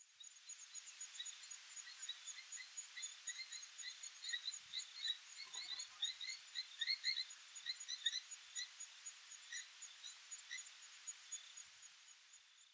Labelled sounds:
Quailfinch (Ortygospiza atricollis)
- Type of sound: call
- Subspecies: atricollis
- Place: Diofior, Fatick, Senegal
- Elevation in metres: 2
- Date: 2015-12-31 17:30
- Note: Three birds calling as they were flying around, then landed